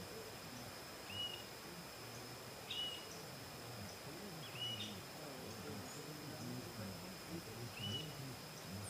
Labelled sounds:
Rufous-tailed Jacamar (Galbula ruficauda)
- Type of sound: call
- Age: adult
- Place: Parque Estadual da Serra Dourada, Mossâmedes, Goiás, Brazil
- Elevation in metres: 950
- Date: 2023-12-23 7:18
- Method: in the hand